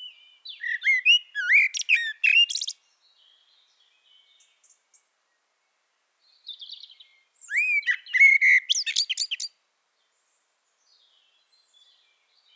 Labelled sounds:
Common Blackbird (Turdus merula)
- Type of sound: song